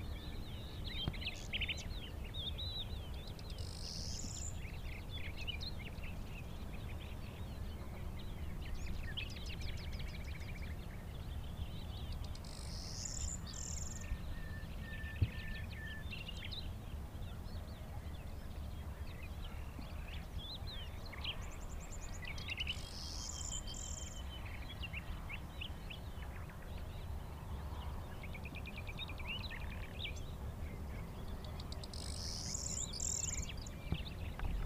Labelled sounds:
Corn Bunting (Emberiza calandra)
- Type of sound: song